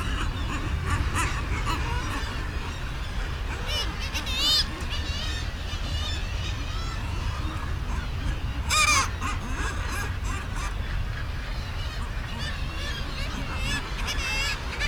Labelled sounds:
Common Murre (Uria aalge)
- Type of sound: call